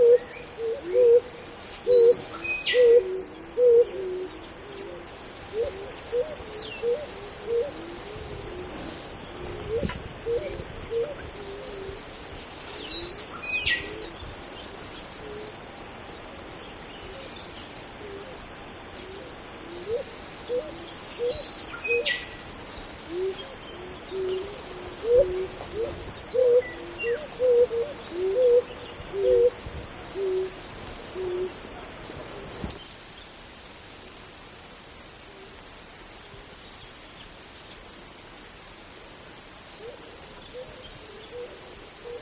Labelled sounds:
Black-billed Coucal (Centropus bernsteini)
- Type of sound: song